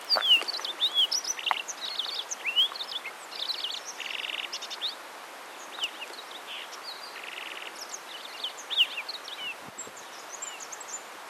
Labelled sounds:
White-throated Canary (Crithagra albogularis)
- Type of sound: song
- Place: Aberdeen Plain, Western District, Eastern Cape, South Africa
- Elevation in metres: 750
- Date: 2017-09-15 10:30
- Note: Bird seen calling from low shrubs on the roadside in the morning in early spring